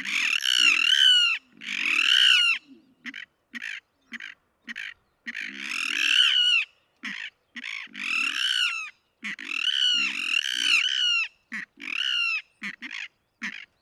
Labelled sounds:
Rouget's Rail (Rougetius rougetii)
- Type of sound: song